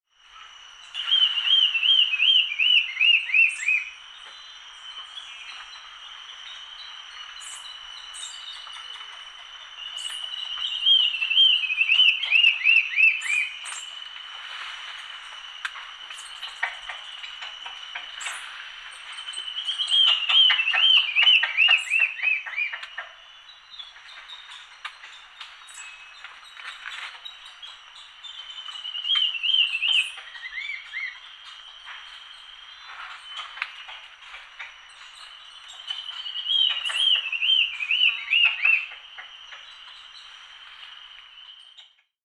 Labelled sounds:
Brown-billed Scythebill (Campylorhamphus pusillus)
- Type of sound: song
- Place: Darien Cana, Panama
- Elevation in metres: 600
- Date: 1995-04-15 08:00
- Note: ID certainty 100%. (Archiv. tape 28 side B track 23 seq. A)